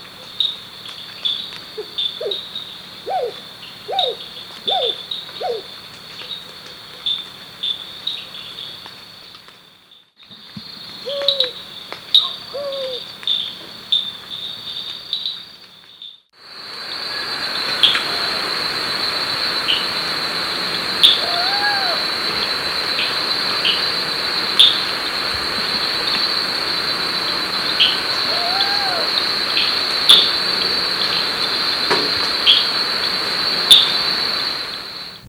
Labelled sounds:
Mottled Owl (Strix virgata)